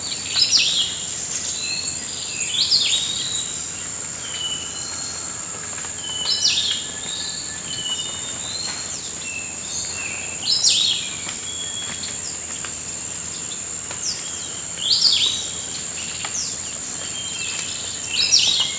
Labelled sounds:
Lesser Greenlet (Pachysylvia decurtata)
- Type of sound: song